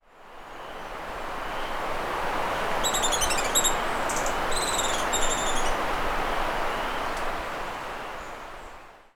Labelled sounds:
White-booted Racket-tail (Ocreatus underwoodii)
- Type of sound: song
- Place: La Mesenia, Colombia
- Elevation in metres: 1900